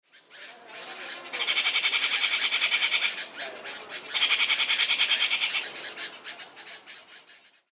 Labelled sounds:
Rufous Treepie (Dendrocitta vagabunda)
- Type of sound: call
- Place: LAMB Hospital Bus Stop, Dinajpur, Rangpur Division, Bangladesh
- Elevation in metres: 3
- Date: 2015-08-09 14:00